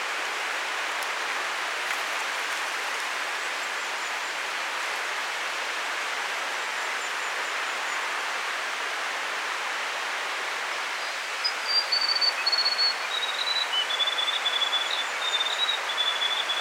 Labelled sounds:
Grey Gerygone (Gerygone igata)